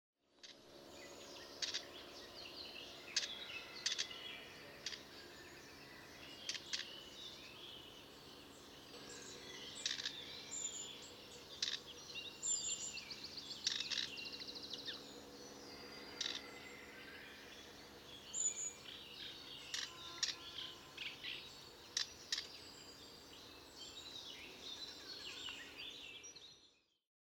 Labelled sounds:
Eurasian Reed Warbler (Acrocephalus scirpaceus)
- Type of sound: call
- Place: Bornem, Antwerpen, Vlaanderen, Belgium
- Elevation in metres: 0
- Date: 2020-05-26 07:30